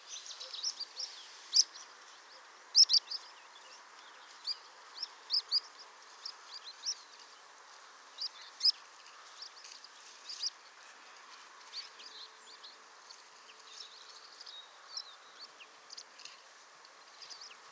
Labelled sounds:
Water Pipit (Anthus spinoletta)
- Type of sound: flight call
- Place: Biscarrosse, Landes, Nouvelle-Aquitaine, France
- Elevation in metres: 20
- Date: 2019-10-27 08:00